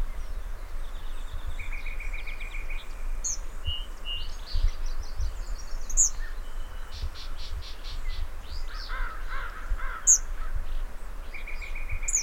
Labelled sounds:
Eastern Kingbird (Tyrannus tyrannus)
- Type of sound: call